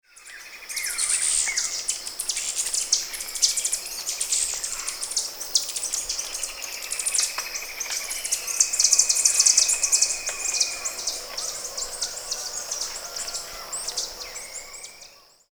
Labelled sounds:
Paradise Tanager (Tangara chilensis)
- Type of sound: canto
- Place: Fazenda Experimental Catuaba, Brazil
- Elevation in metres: 220
- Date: 2018-07-17 08:05